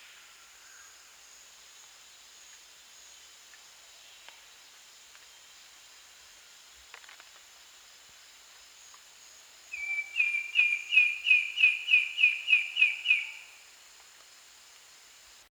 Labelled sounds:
Sooty Antbird (Percnostola fortis)
- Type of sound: song